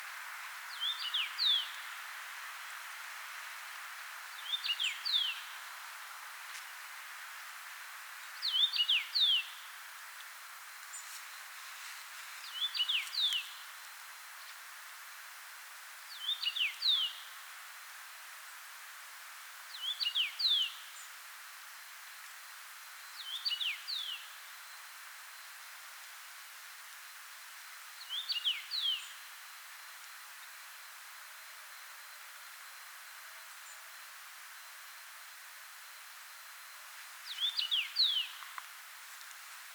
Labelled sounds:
Common Rosefinch (Carpodacus erythrinus)
- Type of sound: song
- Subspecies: grebnitskii
- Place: Rechka Mishiha village at Baikal Ringing Station, Tankhoy, Irkutsk, Russian Federation
- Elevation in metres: 461
- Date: 2018-05-27 11:33